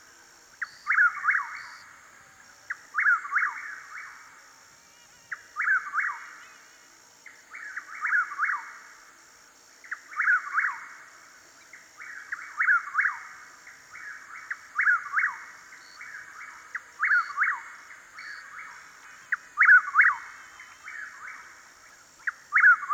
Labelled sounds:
Chuck-will's-widow (Antrostomus carolinensis)
- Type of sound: song